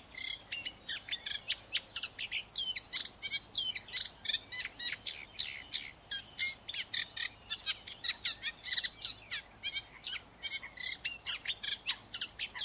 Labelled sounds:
Eurasian Reed Warbler (Acrocephalus scirpaceus)
- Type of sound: song